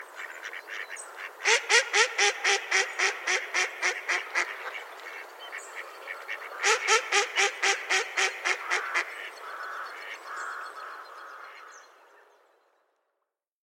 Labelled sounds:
Mallard (Anas platyrhynchos)
- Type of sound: call
- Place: Elfenau, Bern, Switzerland
- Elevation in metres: 550
- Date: 2016-11-01 13:30